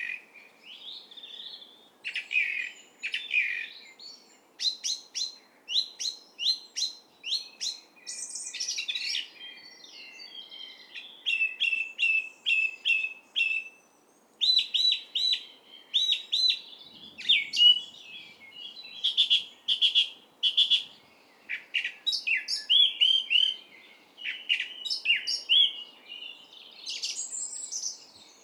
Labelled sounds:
Song Thrush (Turdus philomelos)
- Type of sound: song